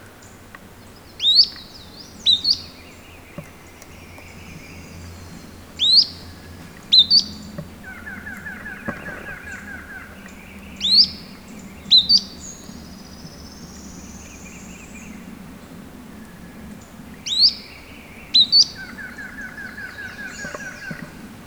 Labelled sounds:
Grey-bellied Spinetail (Synallaxis cinerascens)
- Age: adult
- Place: National Forest Canela, Canela, Rio Grande do Sul, Brazil
- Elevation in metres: 750
- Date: 2023-08-01 09:00